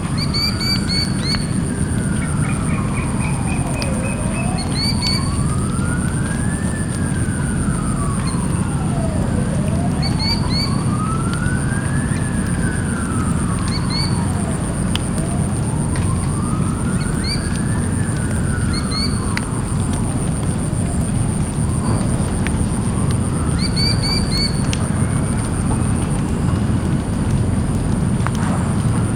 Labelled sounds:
Little Grebe (Tachybaptus ruficollis)
- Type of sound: call